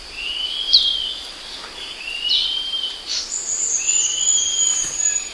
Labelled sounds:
Black-bibbed Monarch (Symposiachrus mundus)
- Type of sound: song
- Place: Damar Island, Southwest Maluku, Indonesia
- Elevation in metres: 320
- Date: 2014-10-16 12:30